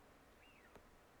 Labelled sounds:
Eurasian Wigeon (Mareca penelope)
- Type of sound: nocturnal flight call
- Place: Minnertsga, Waadhoeke, Friesland, Netherlands
- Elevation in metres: 0
- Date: 2021-09-01 01:00